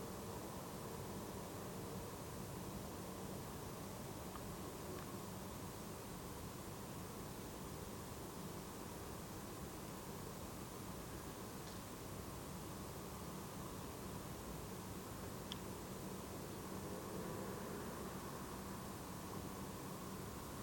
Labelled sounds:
Eurasian Coot (Fulica atra)
- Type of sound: nocturnal flight call